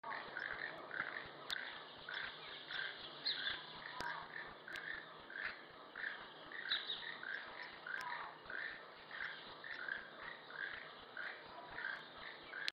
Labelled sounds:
Keel-billed Toucan (Ramphastos sulfuratus)
- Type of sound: call
- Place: La Selva, Sarapiqui, Heredia, Costa Rica
- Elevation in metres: 100
- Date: 2010-03-28